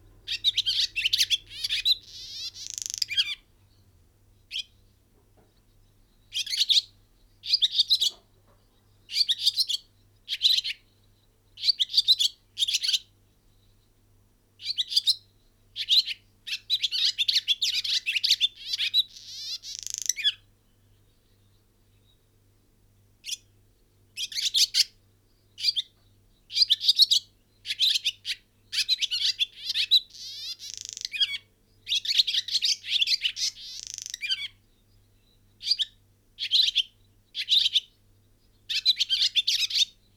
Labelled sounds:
Barn Swallow (Hirundo rustica)
- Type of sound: song